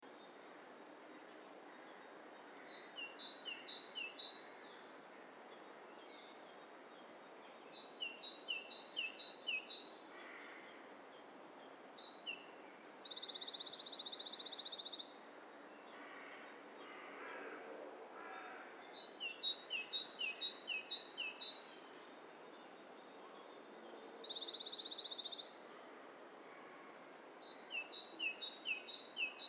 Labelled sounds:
Great Tit (Parus major)
- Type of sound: song
- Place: Auwald Bregenzerach, Bregenz, Vorarlberg, Austria
- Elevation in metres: 400
- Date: 2020-02-16